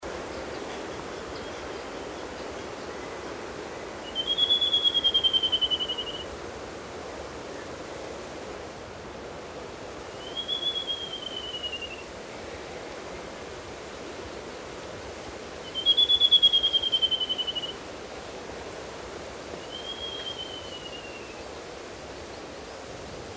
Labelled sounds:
Slaty-crowned Antpitta (Grallaricula nana)
- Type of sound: song
- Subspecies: occidentalis
- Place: Antioquia: Páramo de Frontino, Colombia
- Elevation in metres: 3350
- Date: 2004-08-11 06:10
- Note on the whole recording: Tape ref. B 189-203